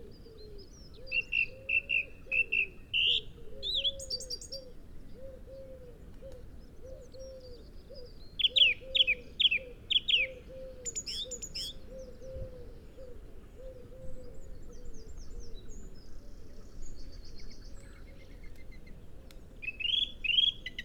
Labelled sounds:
Song Thrush (Turdus philomelos)
- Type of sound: song